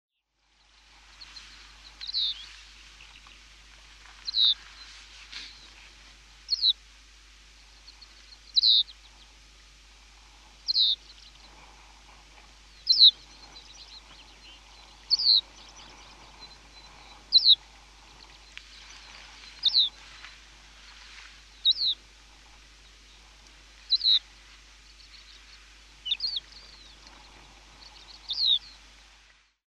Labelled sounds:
Red-capped Lark (Calandrella cinerea)
- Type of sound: flight call
- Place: Memel area, Free State, South Africa
- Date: 2014-10-25 08:00